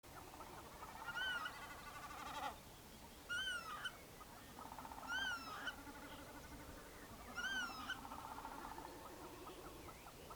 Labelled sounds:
Black-tailed Godwit (Limosa limosa)
- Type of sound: call, flight call
- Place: Petropavlovo, Kilemarskiy Rayon, Respublika Mariy El, Russian Federation
- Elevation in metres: 80
- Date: 2019-05-04 04:00